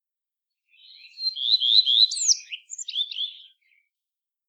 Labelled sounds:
Common Redstart (Phoenicurus phoenicurus)
- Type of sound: song
- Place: Neuve-Église, Bas-Rhin, Alsace, France
- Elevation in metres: 340
- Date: 2016-05-05 18:43